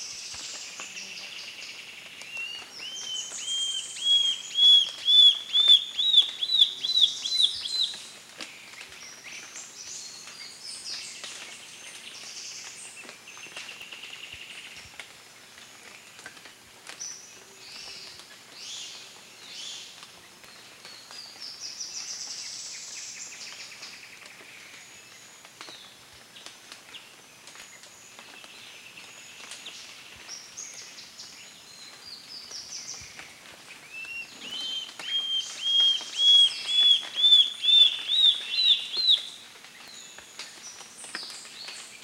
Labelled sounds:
Grey Antwren (Myrmotherula menetriesii)